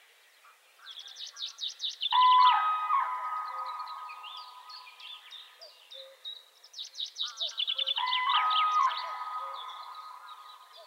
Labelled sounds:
Common Crane (Grus grus)
- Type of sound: song